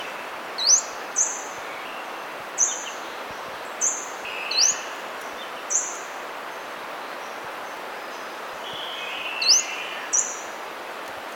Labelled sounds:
Grey-cheeked Warbler (Phylloscopus poliogenys)
- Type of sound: call
- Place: Sessni Camp, Eaglenest, Arunachal Pradesh, India
- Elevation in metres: 1300
- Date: 2017-03-04 08:00